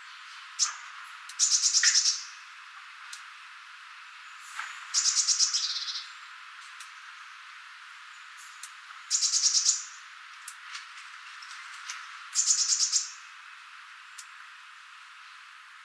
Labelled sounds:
Eurasian Blue Tit (Cyanistes caeruleus)
- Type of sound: 'alarm angry'